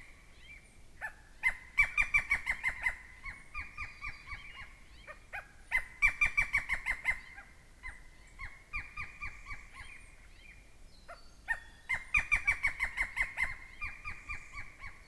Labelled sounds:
Barred Forest Falcon (Micrastur ruficollis)
- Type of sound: call